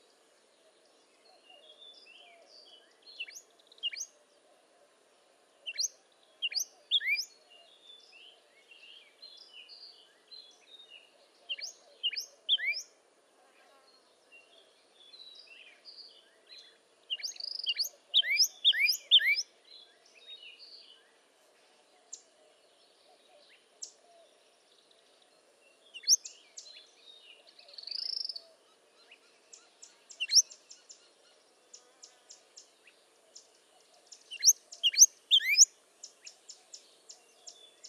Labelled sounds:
Northern Cardinal (Cardinalis cardinalis)
- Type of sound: song